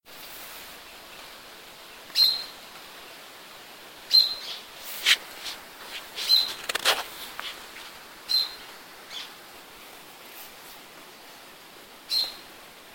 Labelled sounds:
Zeledon's Antbird (Percnostola zeledoni)
- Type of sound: alarm call
- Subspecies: zeledoni
- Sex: male
- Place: Reserva Forestal De Fortuna, Gualaca, Chiriqui, Panama
- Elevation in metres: 1900
- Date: 2013-04-02 10:30
- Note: It was recorded at Fortuna Reserve where the habitat is good. It was cloudy